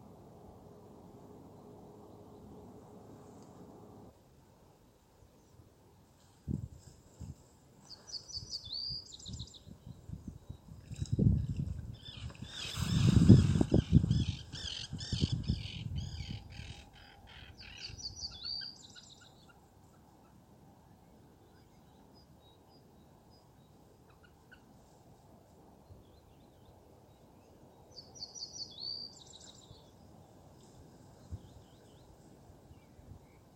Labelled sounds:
Common Tern (Sterna hirundo)
- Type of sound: alarm call